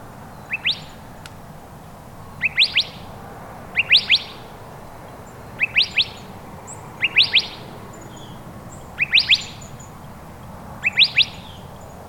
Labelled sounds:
Curve-billed Thrasher (Toxostoma curvirostre)
- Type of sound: call, song
- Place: Biosphere 2, Pinal County, Arizona, United States
- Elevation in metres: 1200
- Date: 2018-02-16 07:47
- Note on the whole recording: Recorded about 200 meters from Biosphere 2 casitas. Equipment: Sony PCM-M10 recorder and a Sennheiser ME67 microphone. Edits: trimmed and normalized to -3 dB